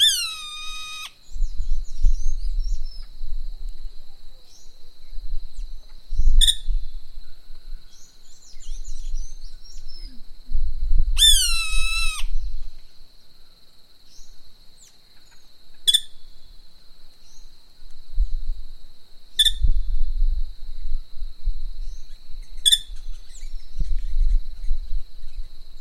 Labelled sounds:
Blackish Rail (Pardirallus nigricans)
- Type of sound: alarm call
- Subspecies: nigricans
- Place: Rio Bonito de Baixo - Nova Friburgo - RJ, Brazil
- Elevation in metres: 850
- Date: 2015-10-18 15:30
- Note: In a marsh by the road. The bird was alarmed and screamed to protect its nestling